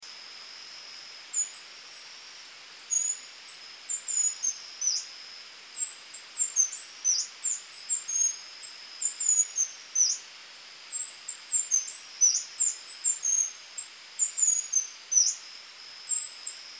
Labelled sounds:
Sooty-faced Finch (Arremon crassirostris)
- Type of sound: song
- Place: San Gerardo Biological Station, Guanacaste, Costa Rica
- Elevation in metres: 1200
- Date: 2019-02-07